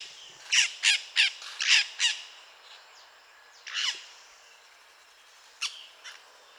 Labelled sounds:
White-fronted Amazon (Amazona albifrons)
- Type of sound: flight call
- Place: ecoturística las Ninfas La Crucecita, Santa María Huatulco, Oaxaca, Mexico
- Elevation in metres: 30
- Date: 2023-05-18 06:02